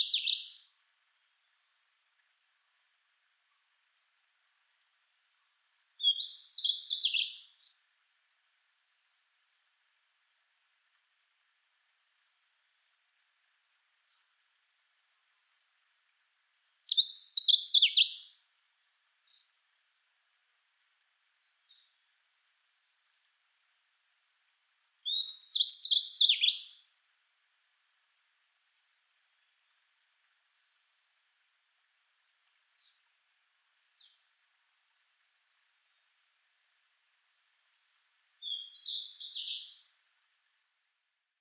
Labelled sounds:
Slaty-bellied Tesia (Tesia olivea)
- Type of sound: song